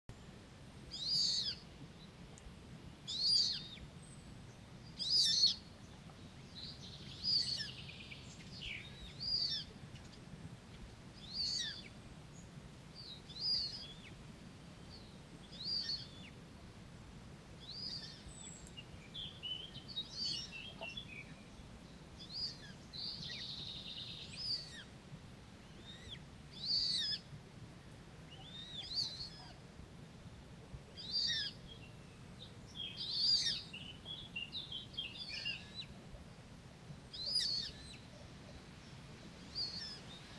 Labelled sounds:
Eurasian Coot (Fulica atra)
- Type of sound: call
- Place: Oder-Spree (Kutzingsee), Brandenburg, Germany
- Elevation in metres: 40
- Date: 2015-07-09 06:35